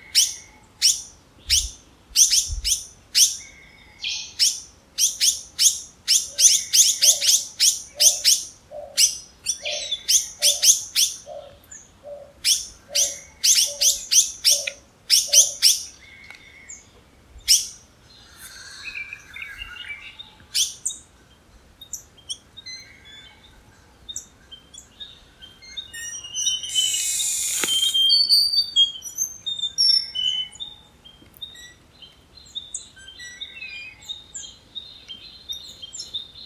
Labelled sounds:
Dark-backed Weaver (Ploceus bicolor)